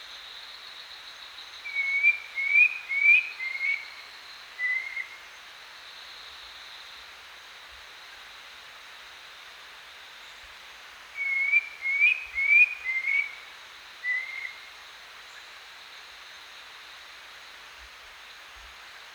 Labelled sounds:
Flutist Wren (Microcerculus ustulatus)
- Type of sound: song